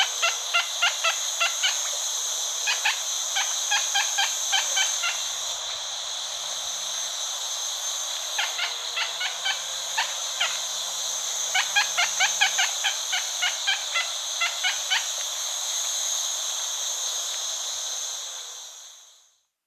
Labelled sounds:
Sulphur-bellied Tyrant-Manakin (Neopelma sulphureiventer)
- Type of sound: song